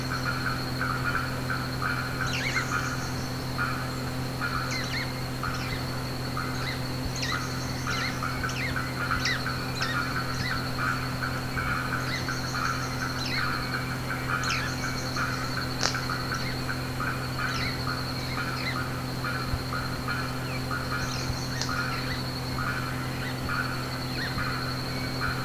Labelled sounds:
White-bearded Manakin (Manacus manacus)
- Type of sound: lekking
- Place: Asa Wright Nature Center, Trinidad & Tobago
- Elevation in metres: 500
- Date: 1989-07-19